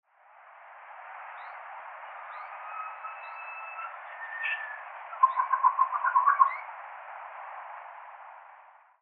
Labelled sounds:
Philippine Megapode (Megapodius cumingii)
- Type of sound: flight call, subsong
- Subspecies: cumingii
- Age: adult
- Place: Kampong Mantanani, Sabah, Malaysia
- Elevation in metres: 0
- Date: 2023-11-02 08:30
- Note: flight call like "chicken“